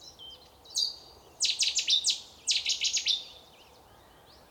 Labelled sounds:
Cetti's Warbler (Cettia cetti)
- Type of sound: song
- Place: Port-le-Grand, Somme, Hauts-de-France, France
- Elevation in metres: 10
- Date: 2021-04-12 07:56